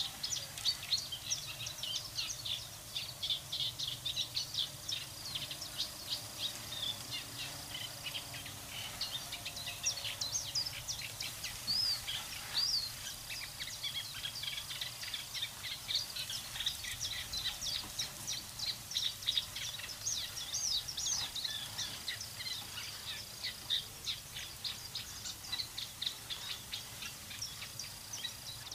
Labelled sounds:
African Reed Warbler (Acrocephalus baeticatus)
- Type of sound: song